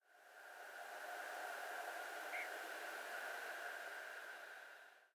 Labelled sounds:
Little Bittern (Ixobrychus minutus)
- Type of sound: flight call
- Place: Tychy Hetmańska (near Tychy), Tychy, śląskie, Poland
- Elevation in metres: 260
- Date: 2019-09-26 22:49